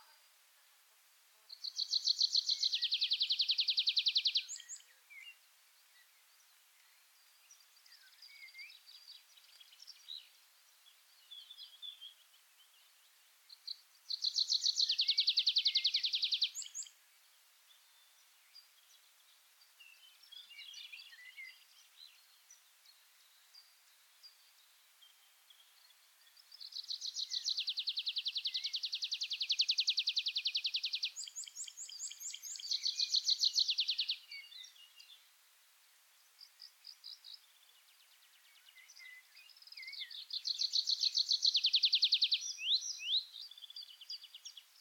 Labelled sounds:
Tree Pipit (Anthus trivialis)
- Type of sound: song